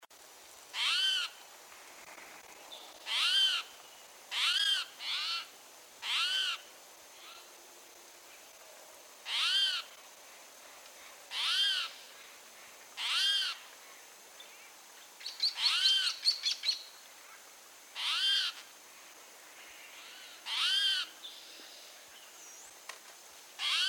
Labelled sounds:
Spotted Towhee (Pipilo maculatus)
- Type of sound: alarm call
- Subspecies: megalonyx
- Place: Middle Peak, San Diego, California, United States
- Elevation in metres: 1600
- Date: 2000-04-16
- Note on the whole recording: carrying nesting material, and apparently alarmed at me